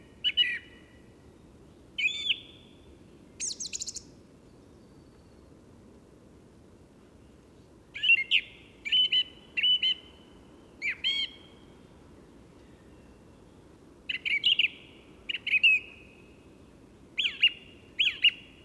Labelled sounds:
Song Thrush (Turdus philomelos)
- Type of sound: song